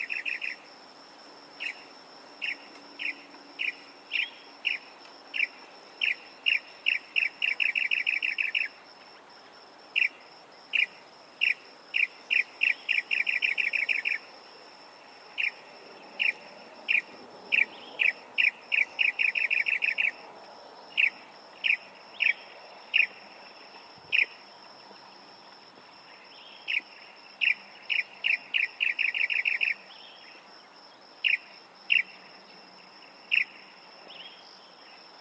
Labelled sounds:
Little Rush Warbler (Bradypterus baboecala)
- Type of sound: call